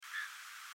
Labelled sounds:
Black-crowned Night Heron (Nycticorax nycticorax)
- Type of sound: nocturnal flight call
- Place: Montpellier, Hérault, Languedoc-Roussillon, France
- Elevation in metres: 50
- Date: 2020-03-28 22:58